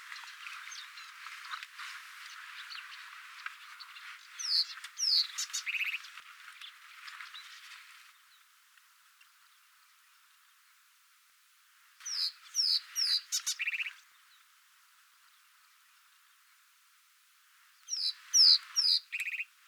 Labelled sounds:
Rattling Cisticola (Cisticola chiniana)
- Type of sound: song